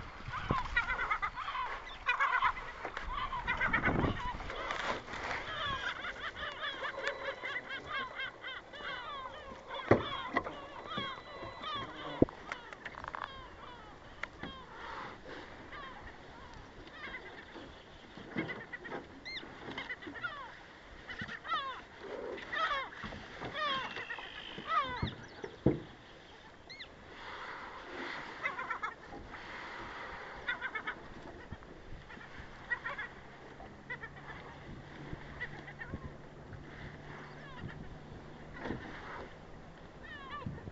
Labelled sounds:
Caspian Gull (Larus cachinnans)